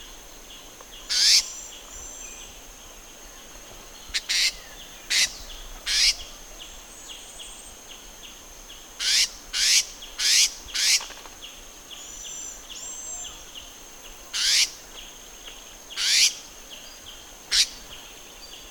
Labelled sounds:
Yellow-eyed Black Flycatcher (Melaenornis ardesiacus)
- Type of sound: call
- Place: Bufumbira (near Kisoro), Kisoro, Western Region, Uganda
- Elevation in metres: 1900
- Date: 2018-07-14 00:00